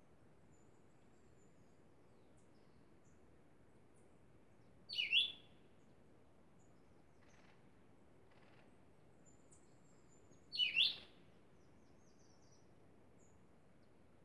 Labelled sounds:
Andean Solitaire (Myadestes ralloides)
- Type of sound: song